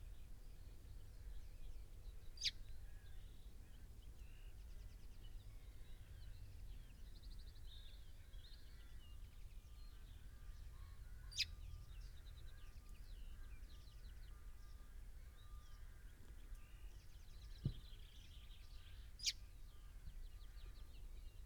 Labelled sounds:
Eurasian Tree Sparrow (Passer montanus)
- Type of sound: call
- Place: Ryedale District (near West Heslerton), North Yorkshire, England, United Kingdom
- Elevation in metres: 170
- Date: 2016-04-12 08:04